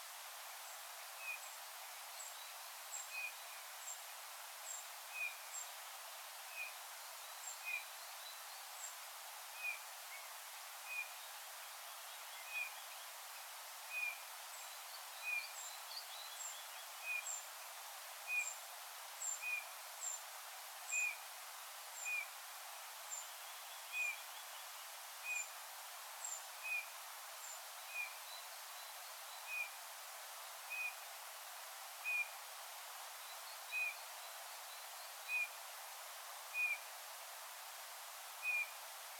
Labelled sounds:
Eurasian Bullfinch (Pyrrhula pyrrhula)
- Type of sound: call